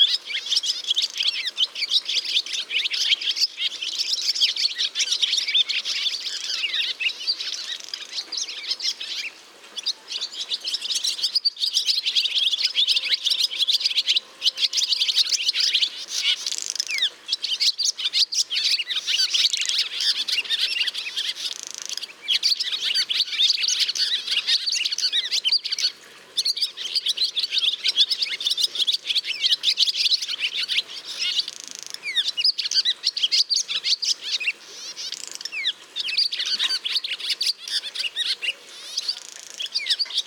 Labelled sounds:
Barn Swallow (Hirundo rustica)